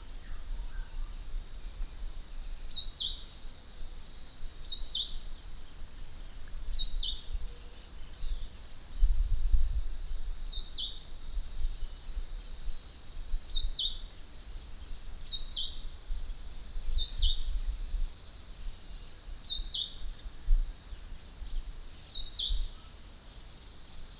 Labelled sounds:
Golden-fronted Greenlet (Pachysylvia aurantiifrons)
- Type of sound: song